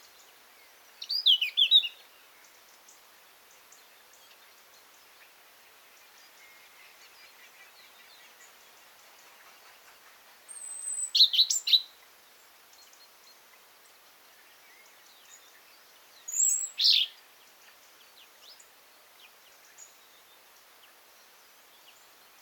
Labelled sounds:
European Robin (Erithacus rubecula)